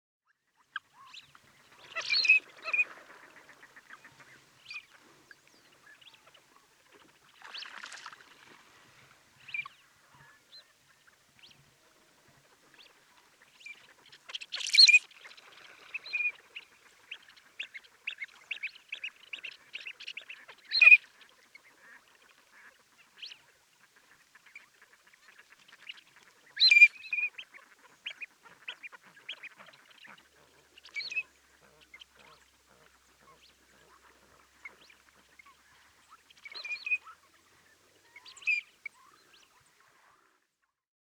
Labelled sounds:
Yellow-billed Teal (Anas flavirostris)
- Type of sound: call
- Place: Laguna near Lagunillas, Jujuy, Argentina
- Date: 2013-10-18 08:00
- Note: Also: Andean Goose